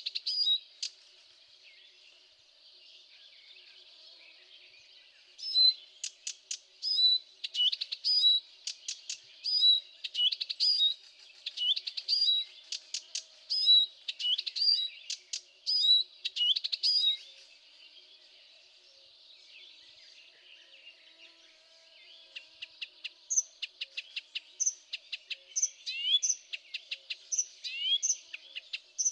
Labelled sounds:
Blyth's Reed Warbler (Acrocephalus dumetorum)
- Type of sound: song